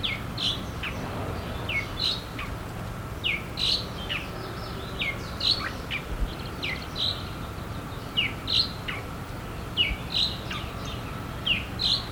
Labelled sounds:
San Cristobal Mockingbird (Mimus melanotis)
- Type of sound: song